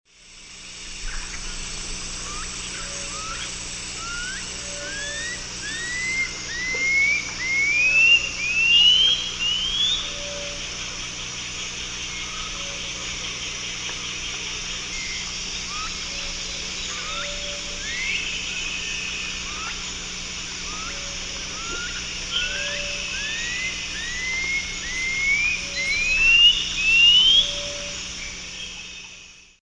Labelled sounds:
Blue-throated Piping Guan (Pipile cumanensis)
- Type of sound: song
- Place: Sucumbíos: 'La Selva Jungle Lodge', n bank Río Napo, Ecuador
- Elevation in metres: 220
- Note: Moore et al. 2013: Bird Sounds of Ecuador DVD After whistled imitation